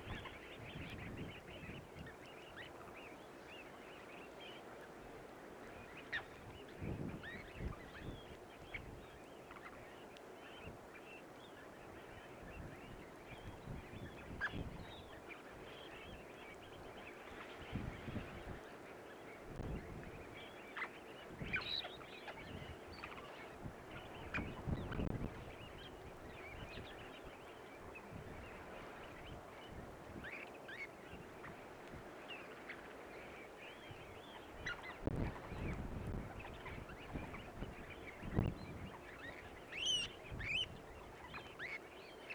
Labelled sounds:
Dunlin (Calidris alpina)